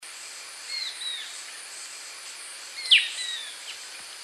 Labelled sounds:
Long-winged Antwren (Myrmotherula longipennis)
- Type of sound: call
- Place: Parque Estadual Chandless, Santa Rosa do Purus, Acre, Brazil
- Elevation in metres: 260
- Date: 2008-08-03 17:02
- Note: DCB 623-20b